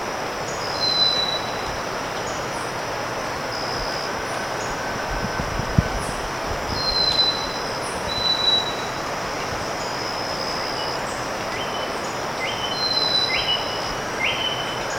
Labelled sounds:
Southern Nightingale-Wren (Microcerculus marginatus)
- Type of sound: song